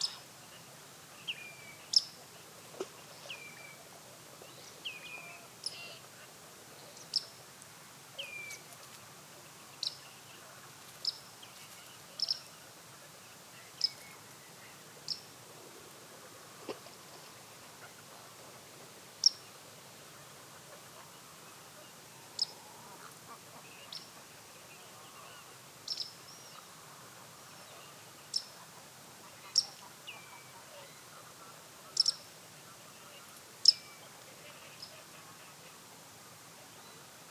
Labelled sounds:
Pied Kingfisher (Ceryle rudis)
- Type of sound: call